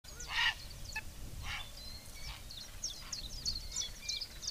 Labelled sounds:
Grey Heron (Ardea cinerea)
- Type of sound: flight call
- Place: brazo del este, sevilla, andalucía, Spain
- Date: 2016-01-22